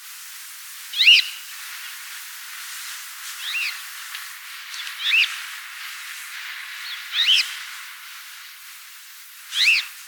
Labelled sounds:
Crested Lark (Galerida cristata)
- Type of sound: call, call from the ground
- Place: Leucate, Aude, Occitanie, France
- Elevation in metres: 0
- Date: 2017-04-08 08:00